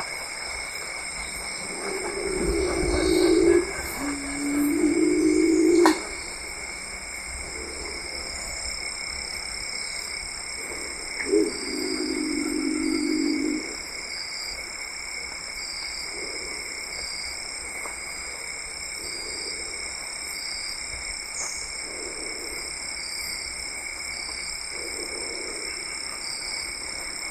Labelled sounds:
Cinnamon-bellied Imperial Pigeon (Ducula basilica)
- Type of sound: song